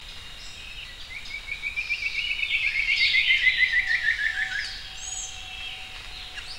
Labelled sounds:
Ivory-billed Woodcreeper (Xiphorhynchus flavigaster)
- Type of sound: song
- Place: Bonampak, Chiapas, Mexico
- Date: 2003-04-11 11:00
- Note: ID certainty 100%. (Archiv. tape 164 side A track 42 seq. B)